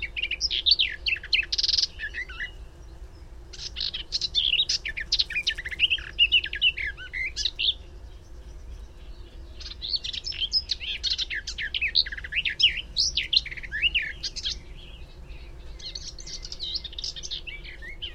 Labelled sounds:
Garden Warbler (Sylvia borin)